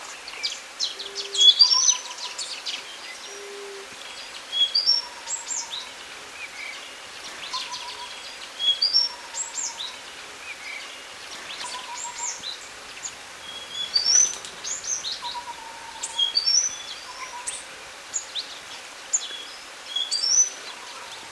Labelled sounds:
Large-billed Leaf Warbler (Phylloscopus magnirostris)
- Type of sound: call
- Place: Arrenga Pool, Nuwara Eliya, Central Province, Sri Lanka
- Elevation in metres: 2200
- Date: 2007-03-11 08:00
- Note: At least two in small trees, around small pond at km 23-24